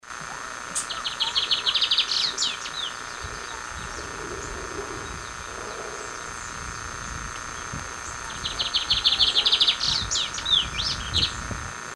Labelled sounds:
Lined Seedeater (Sporophila lineola)
- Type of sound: song
- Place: São José da Barra, MG, Brazil
- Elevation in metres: 920